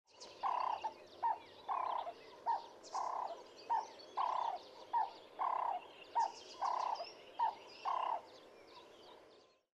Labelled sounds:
Ring-necked Dove (Streptopelia capicola)